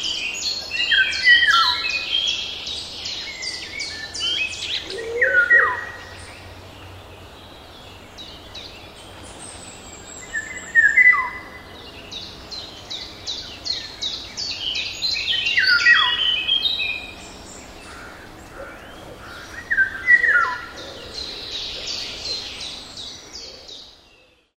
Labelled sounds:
Eurasian Golden Oriole (Oriolus oriolus)
- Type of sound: song